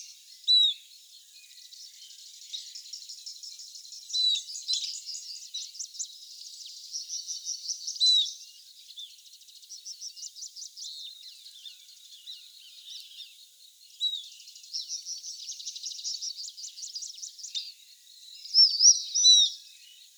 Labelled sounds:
Northern Beardless Tyrannulet (Camptostoma imberbe)
- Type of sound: call
- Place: San Pablo Etla, Oaxaca, Mexico
- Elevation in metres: 1700
- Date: 2021-05-19 08:00